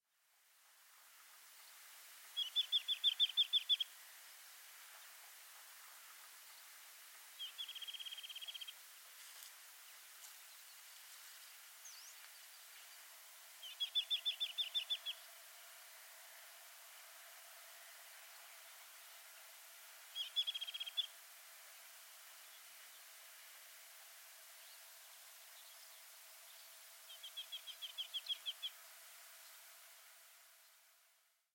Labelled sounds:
Reed Parrotbill (Calamornis heudei)
- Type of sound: song
- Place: Nanpu sea wall, Tangshan, Hebei, China
- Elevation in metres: 0
- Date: 2013-05-03 07:00